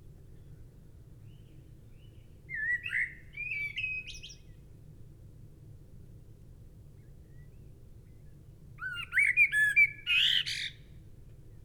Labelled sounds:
Common Blackbird (Turdus merula)
- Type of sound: song